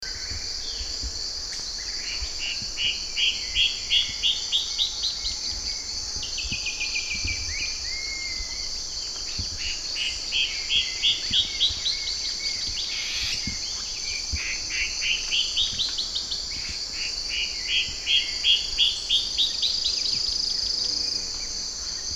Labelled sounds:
Saturnine Antshrike (Thamnomanes saturninus)
- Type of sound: song
- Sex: male
- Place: Floresta Estadual Rio Preto-Jacundá, Machadinho d'Oeste, Rondônia, Brazil
- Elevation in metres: 80
- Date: 2014-02-01 09:00